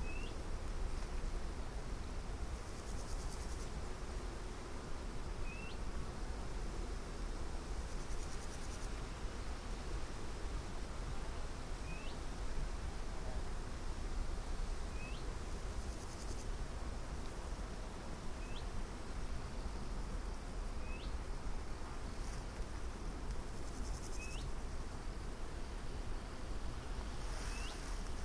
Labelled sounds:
Willow Warbler (Phylloscopus trochilus)
- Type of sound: call